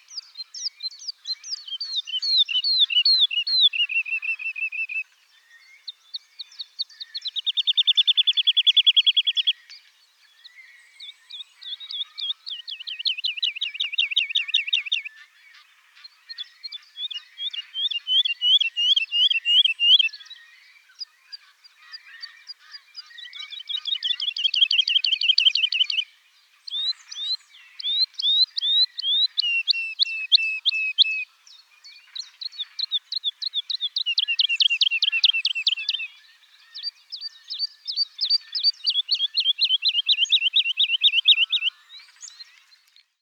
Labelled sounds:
Woodlark (Lullula arborea)
- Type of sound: song